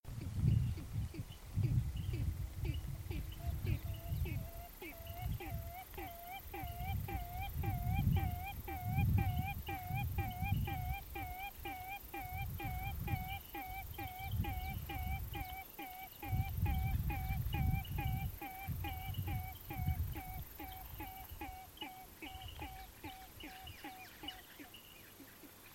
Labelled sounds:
Red-chested Flufftail (Sarothrura rufa)
- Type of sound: call
- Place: Grahamstown, Western District, Eastern Cape, South Africa
- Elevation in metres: 650
- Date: 2016-05-15 17:00
- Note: Bird heard calling from reeds on the edge of a large dam just after sunset